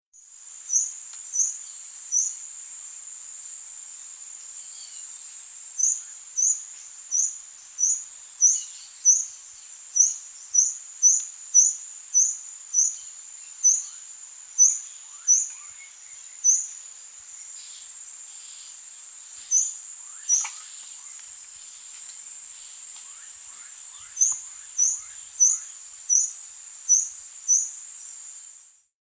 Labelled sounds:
Olive-spotted Hummingbird (Talaphorus chlorocercus)
- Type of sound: song
- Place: Padre Island near Cumaceba lodge, Loreto, Peru
- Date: 2010-07-29 9:30